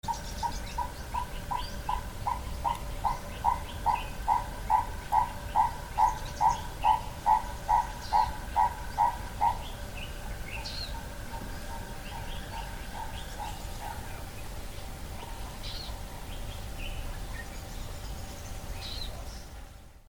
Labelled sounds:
Purple-crested Turaco (Gallirex porphyreolophus)
- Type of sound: song
- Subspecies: porphyreolophus
- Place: Glen Lome, Harare, Zimbabwe
- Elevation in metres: 1500
- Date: 2012-10-28 06:45